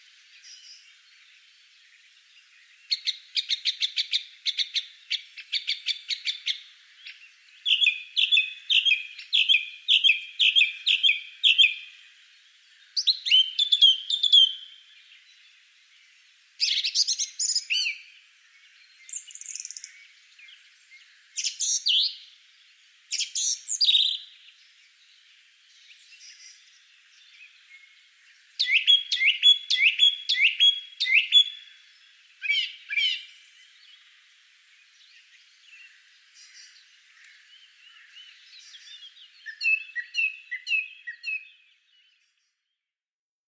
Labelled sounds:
Song Thrush (Turdus philomelos)
- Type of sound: song